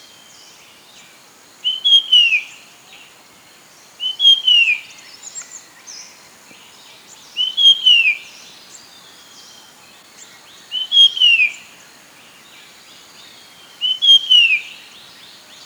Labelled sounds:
Puff-throated Babbler (Pellorneum ruficeps)
- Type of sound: song
- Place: Tambon Mu Si, Amphoe Pak Chong, Chang Wat Nakhon Ratchasima, Thailand
- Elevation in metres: 750
- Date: 1983-03-04 07:50